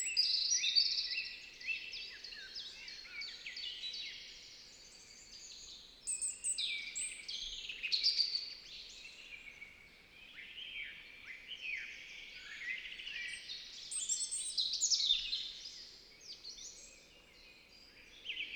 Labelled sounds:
European Robin (Erithacus rubecula)
- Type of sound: song